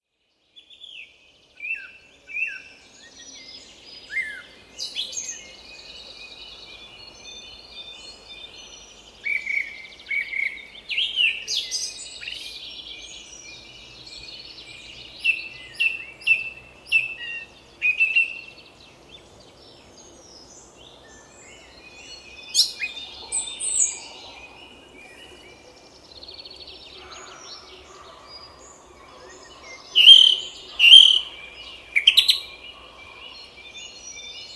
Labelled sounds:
Song Thrush (Turdus philomelos)
- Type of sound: song
- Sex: male
- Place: Lubiąż, wołowski, Lower Silesian Voivodeship, Poland
- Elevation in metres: 110
- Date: 2014-05-05 07:00
- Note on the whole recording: Habitat: deciduous forest